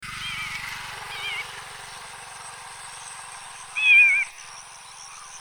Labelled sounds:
Pheasant-tailed Jacana (Hydrophasianus chirurgus)
- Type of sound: call, flight call
- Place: Salcete (near Curtorim), South Goa, Goa, India
- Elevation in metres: 0
- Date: 2014-12-14 10:00